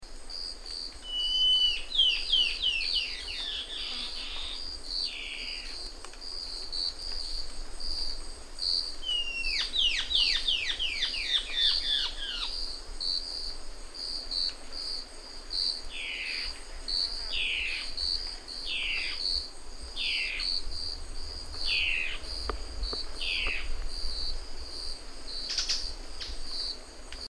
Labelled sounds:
White-breasted Antbird (Rhegmatorhina hoffmannsi)
- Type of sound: song
- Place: Porto Velho, Rondônia, Brazil
- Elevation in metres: 150
- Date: 2015-08-17 17:00